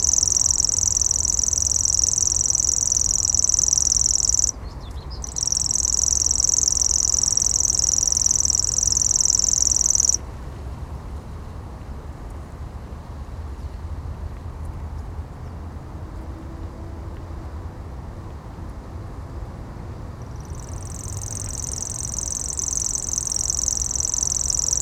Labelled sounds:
Common Grasshopper Warbler (Locustella naevia)
- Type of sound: song